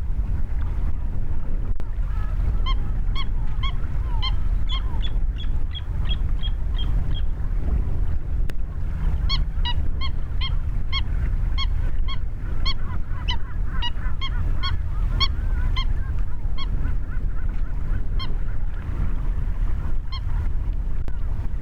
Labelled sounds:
Black-winged Stilt (Himantopus himantopus)
- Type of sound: call
- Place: Mas d'Agon, Camargue, France
- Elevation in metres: 0
- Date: 2023-07-20 09:00